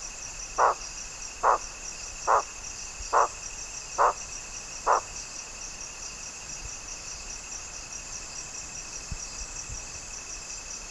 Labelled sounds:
Moluccan Scops Owl (Otus magicus)
- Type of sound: call